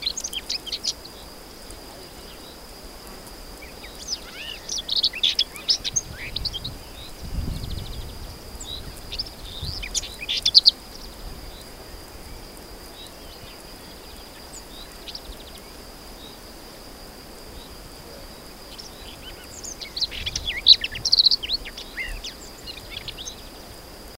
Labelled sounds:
Common Whitethroat (Curruca communis)
- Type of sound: song